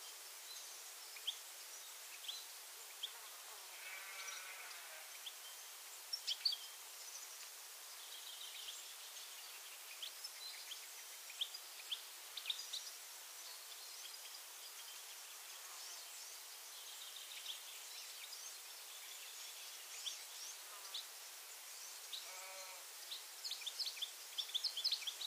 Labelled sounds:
European Goldfinch (Carduelis carduelis)